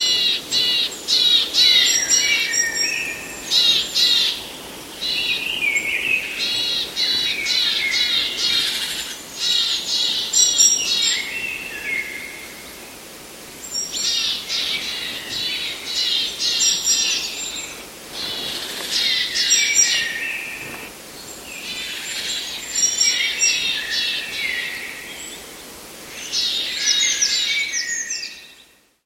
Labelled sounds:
Willow Tit (Poecile montanus)
- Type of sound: alarm call
- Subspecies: borealis
- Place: Suure-Jaani Parish, Viljandi maakond, Estonia
- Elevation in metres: 40
- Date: 2015-04-09 23:00
- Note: Alarming pair. Very poor quality